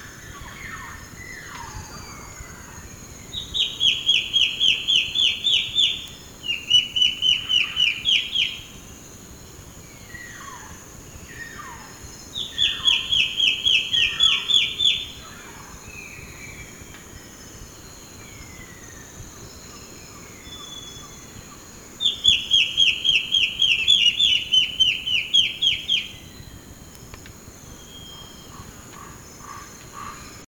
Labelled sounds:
Stub-tailed Antbird (Sipia berlepschi)
- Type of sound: duet